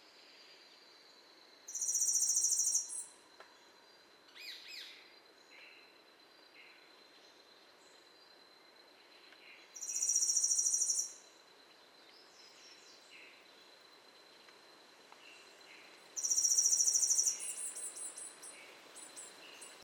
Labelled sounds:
Temminck's Seedeater (Sporophila falcirostris)
- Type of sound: song